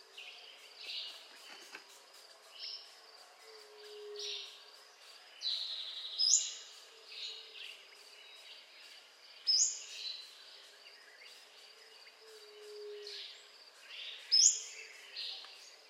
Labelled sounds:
Pacific-slope Flycatcher (Empidonax difficilis)
- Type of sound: call